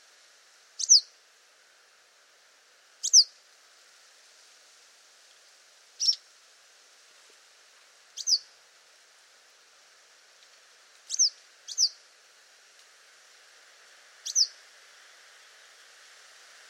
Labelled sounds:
Western Yellow Wagtail (Motacilla flava)
- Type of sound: call
- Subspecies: thunbergi
- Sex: female
- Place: Porsanger, Finnmark, Norway
- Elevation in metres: 340
- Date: 2015-07-11 13:30
- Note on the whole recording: Bird in breeding habitat Zoom H6 and Telinga mic stereo